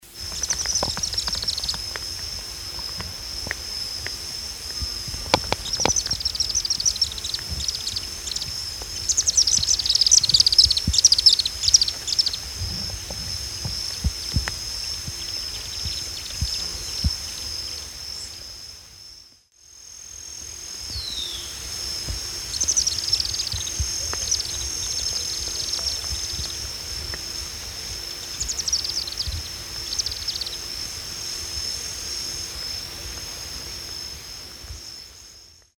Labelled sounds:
Short-tailed Swift (Chaetura brachyura)
- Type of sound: call
- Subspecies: ocypetes
- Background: Turdus reevei (call)
- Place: El Oro: El Cubo, Arenillas Ecological Reserve, Ecuador
- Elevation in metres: 30
- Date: 2002-08-03 17:52